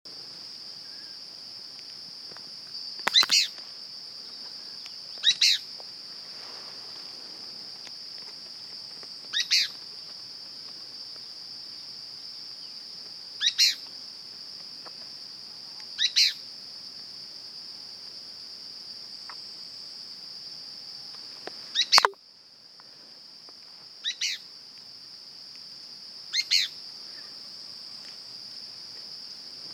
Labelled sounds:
Pale-breasted Spinetail (Synallaxis albescens)
- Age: adult
- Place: Western slopes of the Cordillera Central; Quindío Plateu; Department of Quindío, Circasia; on the southern bank of the Roble river., Colombia
- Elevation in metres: 1774
- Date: 2020-10-04 07:49
- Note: A very elusive bird; its plumage was not highly contrastant with the vegetation and it moved very rapidly from branch to branch. It sang very frequently from several perching points in the scrub vegetation, at ∼3-6 m in height. The scrub was on the border of a road in the countryside, and separate it from pastures. The area was formerly covered by bmh-MB. During my observations, it apparently was only resting and cleaning itself, alternating those activities with moderately long vocalization sessions. Some other species in the immediate surrounding environment were Tiaris olivaceus, Sporophila nigricollis, Zenaida auriculata, Columbina tapacolti and cf. Troglodytes aedon. I used a playback to provoque an answer call, but it didn't answer in response and limited only to look around to try to find the origin of the sound. Note: The recording was edited in Ocean Audio. I normalized it to -3 db and changed the recording format (mp3) into .WAV